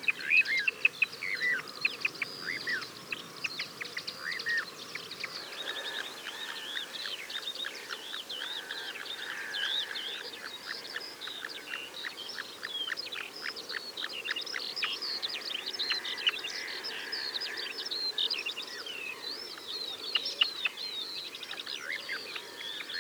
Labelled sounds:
Little Ringed Plover (Charadrius dubius)
- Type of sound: call